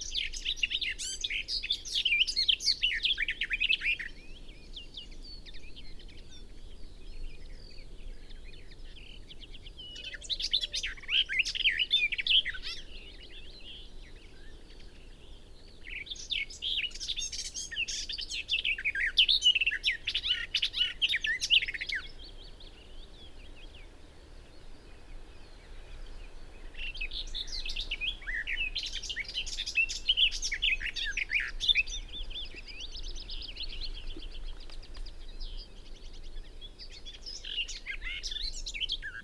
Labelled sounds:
Garden Warbler (Sylvia borin)
- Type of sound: song